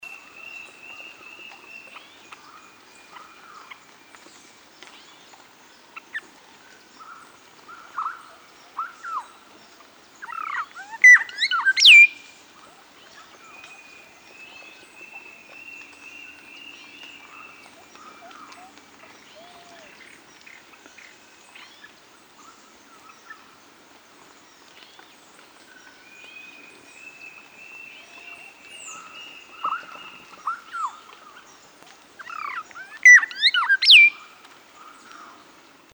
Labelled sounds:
Golden-winged Cacique (Cacicus chrysopterus)
- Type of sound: song
- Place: Serra do Mar State Park. Santa Virgínia, Brazil
- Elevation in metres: 900
- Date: 2001-08-27 07:39